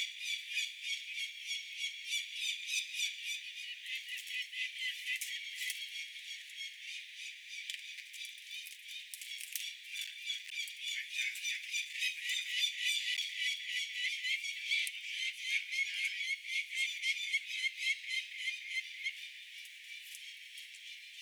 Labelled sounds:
Peregrine Falcon (Falco peregrinus)
- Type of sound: alarm call